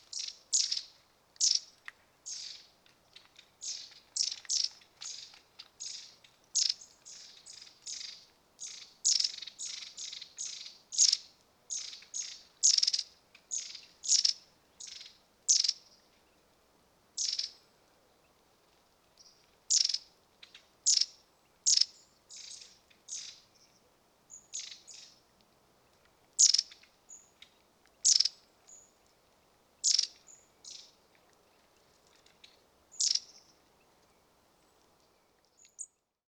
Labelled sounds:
Long-tailed Tit (Aegithalos caudatus)
- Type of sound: call